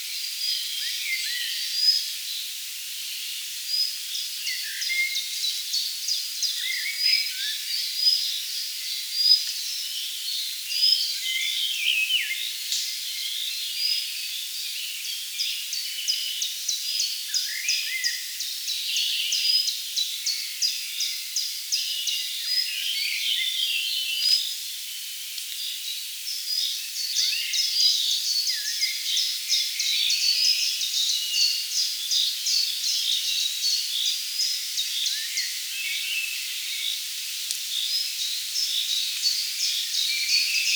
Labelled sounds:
Collared Flycatcher (Ficedula albicollis)
- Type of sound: alarm call